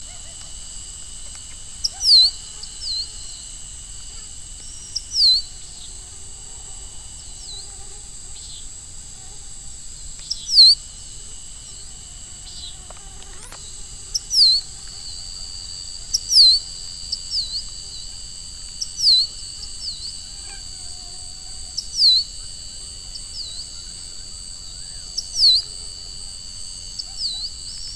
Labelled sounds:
Spot-tailed Nightjar (Hydropsalis maculicaudus)
- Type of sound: song
- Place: Las Choapas, Vera Cruz, Mexico
- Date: 2003-04-06 19:30
- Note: ID certainty 100%. (Archiv. tape 161 side B track 39 seq. A)